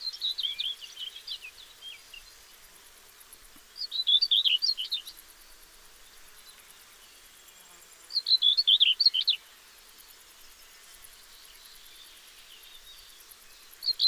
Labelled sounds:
Common Whitethroat (Curruca communis)